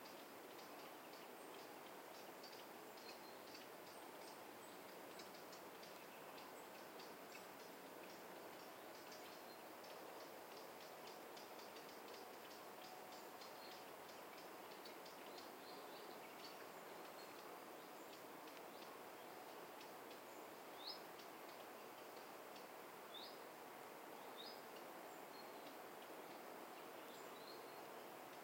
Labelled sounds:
Fieldfare (Turdus pilaris)